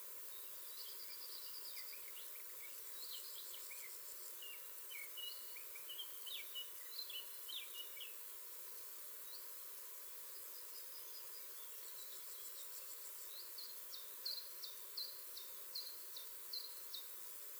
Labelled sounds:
Eurasian Blackcap (Sylvia atricapilla)
- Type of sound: song